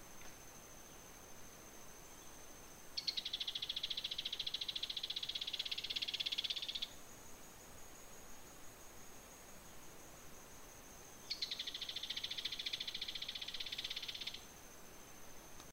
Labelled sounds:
Trilling Gnatwren (Ramphocaenus melanurus)
- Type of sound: call